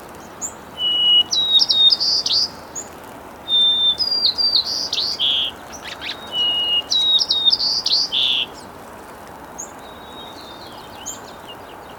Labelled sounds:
White-crowned Sparrow (Zonotrichia leucophrys)
- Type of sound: song